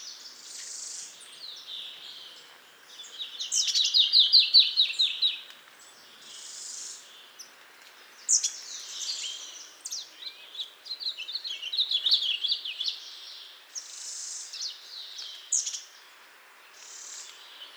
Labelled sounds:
Painted Whitestart (Myioborus pictus)
- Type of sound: song